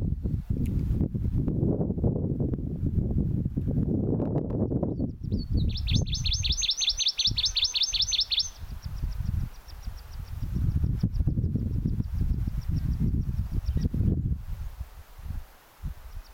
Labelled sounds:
Barratt's Warbler (Bradypterus barratti)
- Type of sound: call